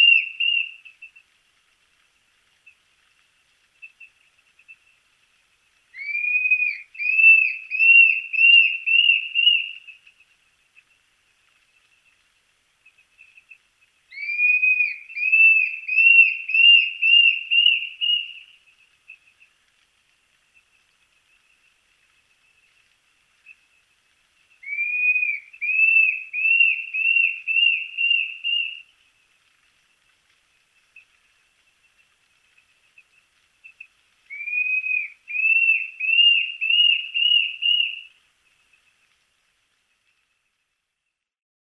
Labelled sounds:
Tufted Antshrike (Mackenziaena severa)
- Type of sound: song